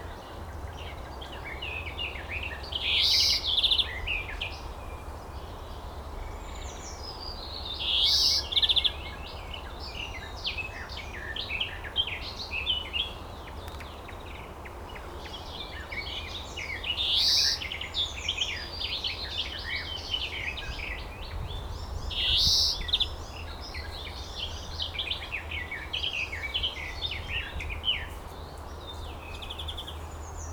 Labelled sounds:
European Greenfinch (Chloris chloris)